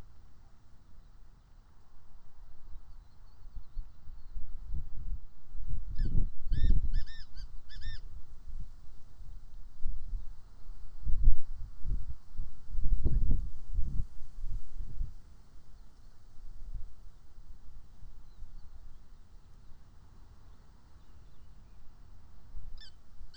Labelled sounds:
Black Francolin (Francolinus francolinus)
- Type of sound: song